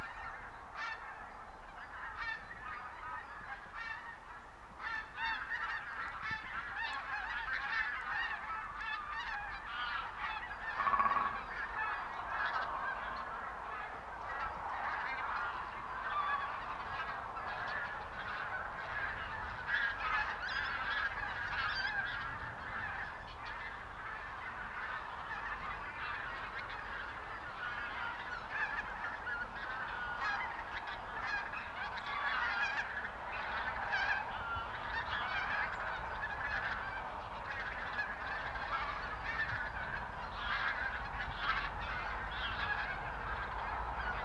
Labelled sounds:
Greylag Goose (Anser anser)
- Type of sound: flight call
- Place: Waitov lom (near Bratislava), Bratislava IV, Bratislavský kraj, Slovakia
- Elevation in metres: 140
- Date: 2023-02-11 10:00
- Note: flocks of geese, flyover from the north to the south, cloudy, +2 degrees Celsius, the Morava river, high-passed